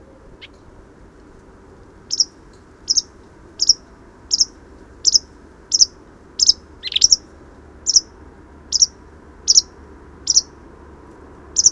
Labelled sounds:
Marsh Warbler (Acrocephalus palustris)
- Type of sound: song